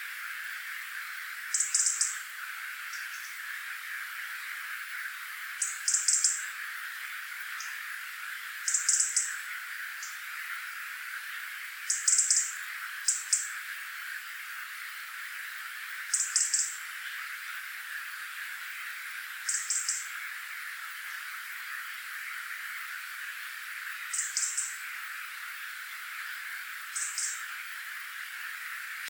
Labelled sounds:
European Robin (Erithacus rubecula)
- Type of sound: call